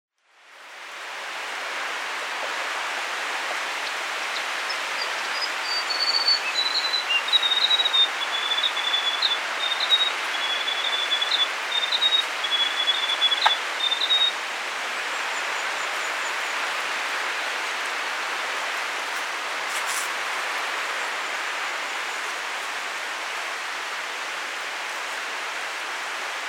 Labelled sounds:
Grey Gerygone (Gerygone igata)
- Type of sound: call, song
- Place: Tongariro Forest Park, Ruapehu District, Manawatu-Wanganui, New Zealand
- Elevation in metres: 750
- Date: 2016-11-21 10:30